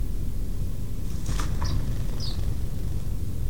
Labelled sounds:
House Sparrow (Passer domesticus)
- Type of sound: flight call, nocturnal flight call
- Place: Great Britain (near Hunmanby), North Yorkshire, England, United Kingdom
- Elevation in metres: 60
- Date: 2020-09-28 00:01